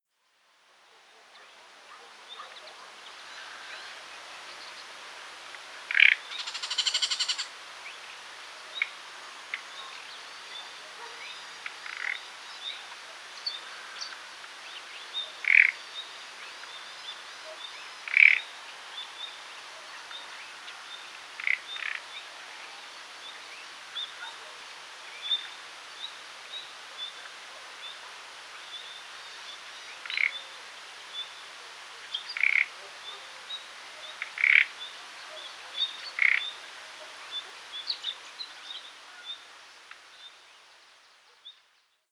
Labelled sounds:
Common Nightingale (Luscinia megarhynchos)
- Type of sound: alarm call, call
- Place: Aljarafe (near Aznalcázar), Sevilla, Andalucía, Spain
- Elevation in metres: 10
- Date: 2018-08-02 07:58